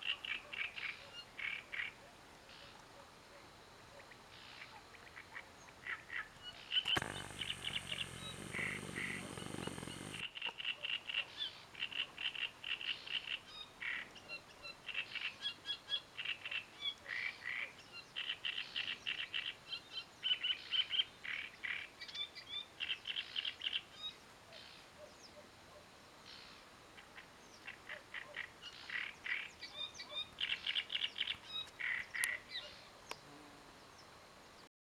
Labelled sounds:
Great Reed Warbler (Acrocephalus arundinaceus)
- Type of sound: song